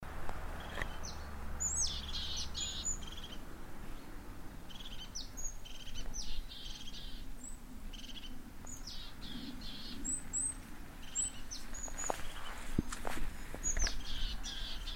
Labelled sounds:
Willow Tit (Poecile montanus)
- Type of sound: call
- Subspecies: montanus
- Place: Ibergeregg, Passhöhe (near Schwyz), Schwyz, Schwyz, Switzerland
- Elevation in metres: 1400
- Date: 2015-10-25 12:30